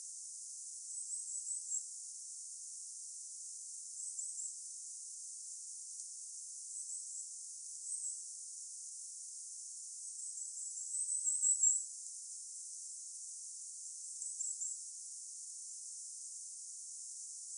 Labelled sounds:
Goldcrest (Regulus regulus)
- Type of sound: call